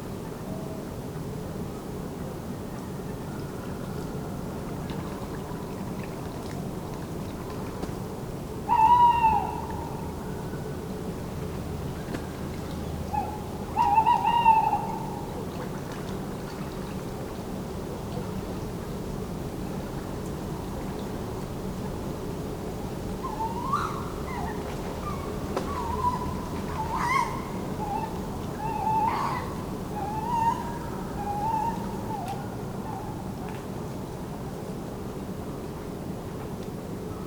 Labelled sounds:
Tawny Owl (Strix aluco)